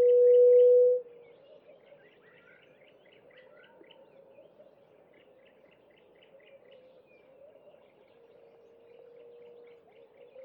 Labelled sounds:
Buff-spotted Flufftail (Sarothrura elegans)